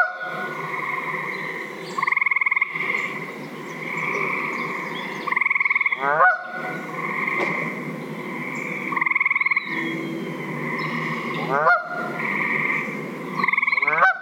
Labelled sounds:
Canada Goose (Branta canadensis)
- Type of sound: alarm call